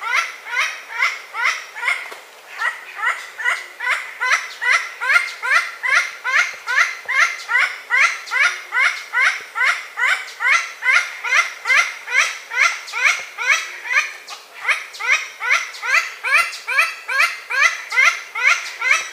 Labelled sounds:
Groove-billed Toucanet (Aulacorhynchus sulcatus)
- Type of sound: song